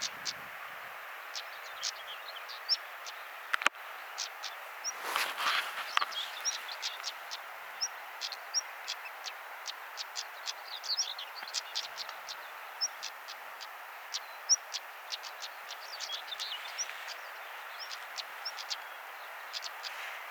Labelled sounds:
European Stonechat (Saxicola rubicola)
- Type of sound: call